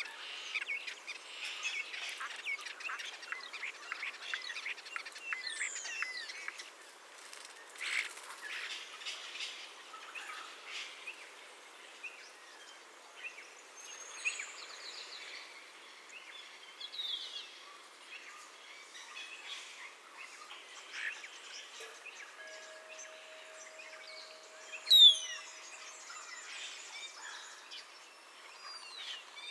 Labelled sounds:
Common Starling (Sturnus vulgaris)
- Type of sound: song